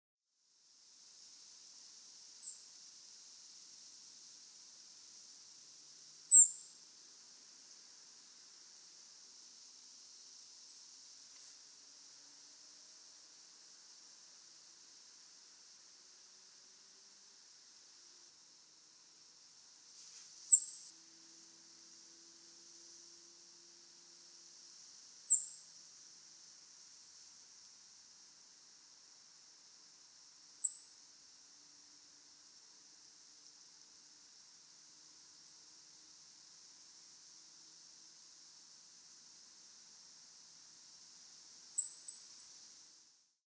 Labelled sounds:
American Robin (Turdus migratorius)
- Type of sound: call
- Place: Smith Lake park, Fairbanks, Fairbanks North Star, Alaska, United States
- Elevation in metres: 160
- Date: 2016-06-08 17:30